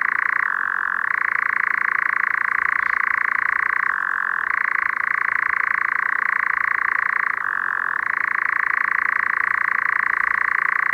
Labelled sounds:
European Nightjar (Caprimulgus europaeus)
- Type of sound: song